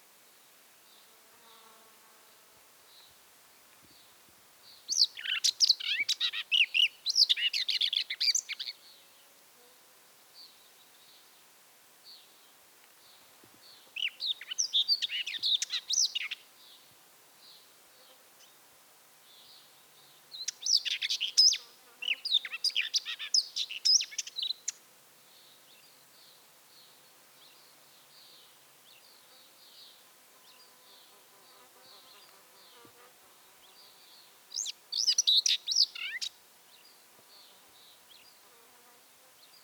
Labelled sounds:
Common Whitethroat (Curruca communis)
- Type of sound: song